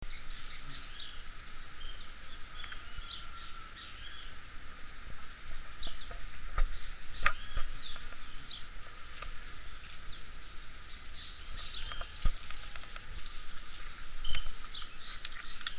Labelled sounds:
Blue-black Grassquit (Volatinia jacarina)
- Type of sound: song
- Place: Anhembi, São Paulo, Brazil
- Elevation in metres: 460
- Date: 2016-12-18 06:30
- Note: FCF01894 - Fonoteca Casa da Floresta